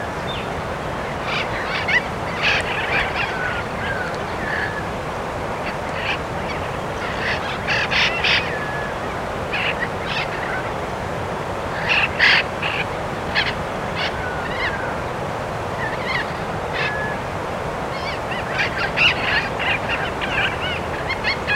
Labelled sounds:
Yellow-eared Parrot (Ognorhynchus icterotis)
- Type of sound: call